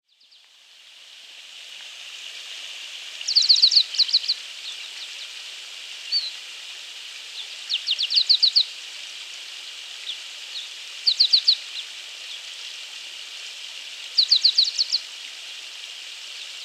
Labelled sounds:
African Pied Wagtail (Motacilla aguimp)
- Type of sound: song
- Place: Mjejane Private Game Reserve, Hectorspruit, Mpumalanga, South Africa
- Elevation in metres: 220
- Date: 2016-06-20 05:30
- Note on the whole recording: Several adjacent territory-holders singing simple but beautiful songs at dawn along the Crocodile River. A bit of noise from the river (slightly filtered)